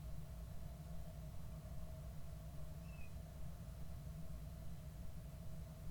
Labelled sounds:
European Golden Plover (Pluvialis apricaria)
- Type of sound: flight call, nocturnal flight call
- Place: Herwijnen, West Betuwe, Gelderland, Netherlands
- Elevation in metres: 0
- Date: 2022-09-11 02:23
- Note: 1 Call